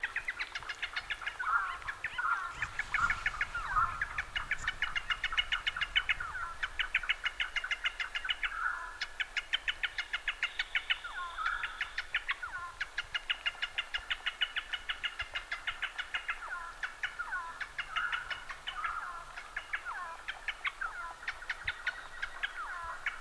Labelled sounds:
Mountain Quail (Oreortyx pictus)
- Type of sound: call, song
- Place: Mount Laguna, CA, United States
- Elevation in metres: 1400
- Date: 2007-02-21 12:05
- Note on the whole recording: ID certainty 100%. (Archiv. tape 501 side A track 142 seq. A)